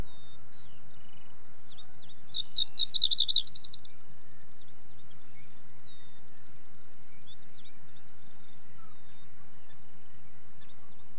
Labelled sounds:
Common Reed Bunting (Emberiza schoeniclus)
- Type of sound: song
- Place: Tacumshane, Wexford, County Wexford, Ireland
- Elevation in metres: 0
- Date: 2022-05-30 07:30